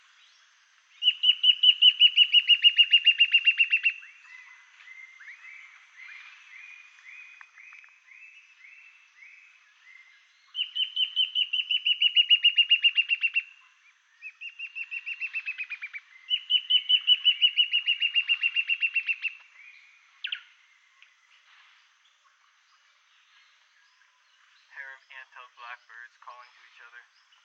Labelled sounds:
Black-tailed Antbird (Myrmoborus melanurus)
- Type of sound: song
- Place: R’o Yanayacu area near Muyuna lodge, Loreto, Peru
- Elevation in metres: 90
- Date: 2015-05-26 08:00